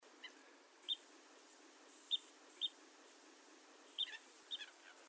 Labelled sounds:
Parrot Crossbill (Loxia pytyopsittacus)
- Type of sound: flight call
- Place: Enschede, Enschede, Overijssel, Netherlands
- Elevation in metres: 20
- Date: 2013-10-13 10:30
- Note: Bird flew with a group of crossbills. Couldn't point out what bird could be the pytyopsittacus